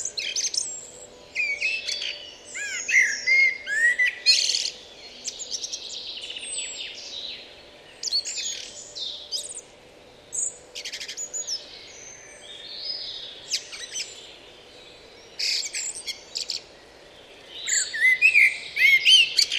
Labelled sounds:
Common Blackbird (Turdus merula)